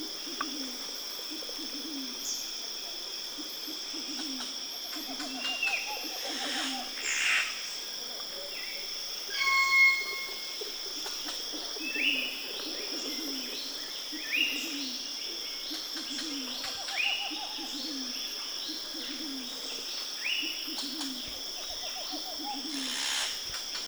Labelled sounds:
Hooded Pitohui (Pitohui dichrous)
- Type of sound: call